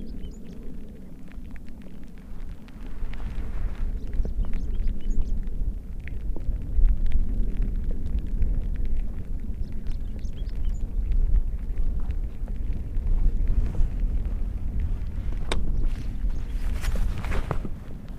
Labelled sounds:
Hellmayr's Pipit (Anthus hellmayri)
- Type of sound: song